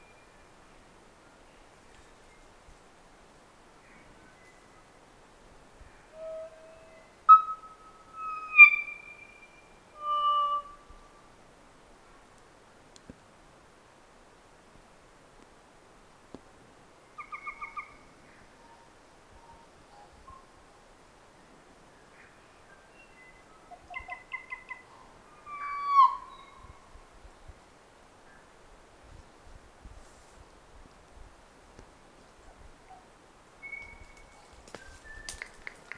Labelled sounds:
North Island Kokako (Callaeas wilsoni)